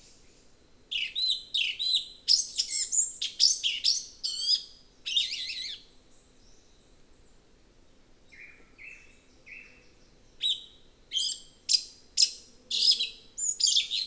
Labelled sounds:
Yellow-legged Thrush (Turdus flavipes)
- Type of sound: song